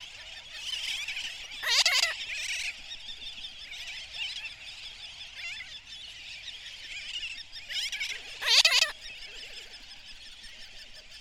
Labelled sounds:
Sooty Tern (Onychoprion fuscatus)
- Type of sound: call
- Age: adult
- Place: Bird Island, Seychelles
- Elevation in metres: 0
- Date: 2018-09-17 06:30
- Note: individual call close up, on ground